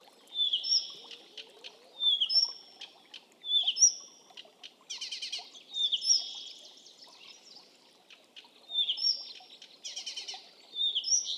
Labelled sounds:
Blyth's Reed Warbler (Acrocephalus dumetorum)
- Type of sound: song
- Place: Vsevolodo-Blagodatskoye, Gorod Severoural'sk, Sverdlovskaya oblast', Russian Federation
- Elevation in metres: 180
- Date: 2018-06-08 07:00